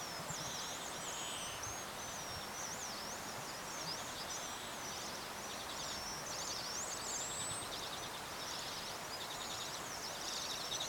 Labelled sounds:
Common Redpoll (Acanthis flammea)